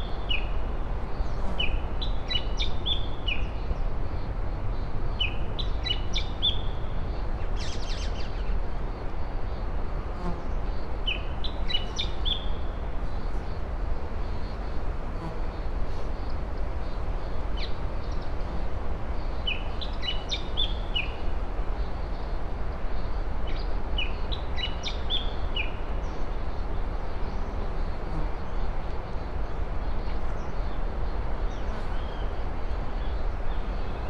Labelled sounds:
Black Bulbul (Hypsipetes leucocephalus)
- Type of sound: song